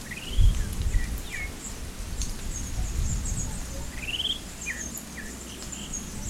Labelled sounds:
Tropical Mockingbird (Mimus gilvus)
- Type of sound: song
- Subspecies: tolimensis
- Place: Anapoima, Cundinamarca, Colombia
- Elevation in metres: 700
- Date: 2013-08-19 09:47